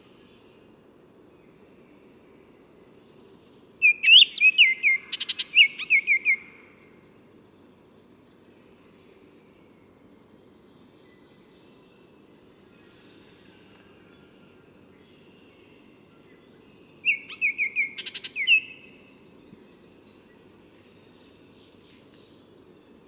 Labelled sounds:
Baltimore Oriole (Icterus galbula)
- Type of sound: song